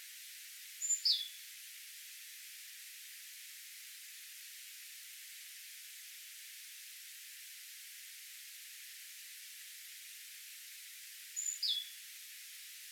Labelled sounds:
Great Tit (Parus major)
- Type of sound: call